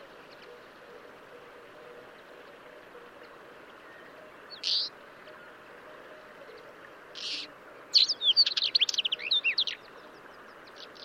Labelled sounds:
Northern Wheatear (Oenanthe oenanthe)
- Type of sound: song